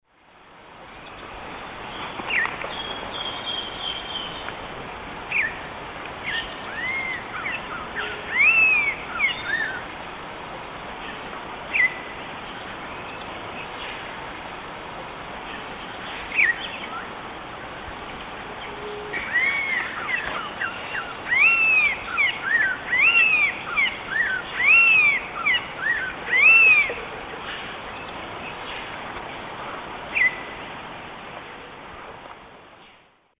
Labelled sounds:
White-edged Oriole (Icterus graceannae)
- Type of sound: duet, song
- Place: Loja: 4 km S of El Empalme, Ecuador
- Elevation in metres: 630